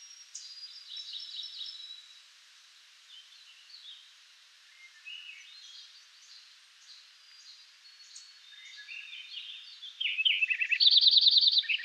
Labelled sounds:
Lincoln's Sparrow (Melospiza lincolnii)
- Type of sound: song